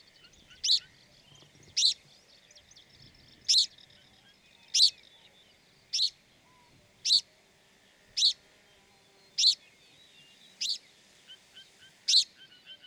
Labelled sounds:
Richard's Pipit (Anthus richardi)
- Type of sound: alarm call